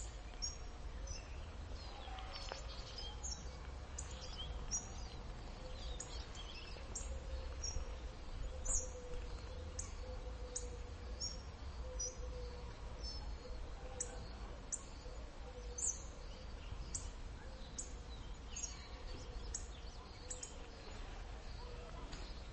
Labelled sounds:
Hawfinch (Coccothraustes coccothraustes)
- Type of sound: call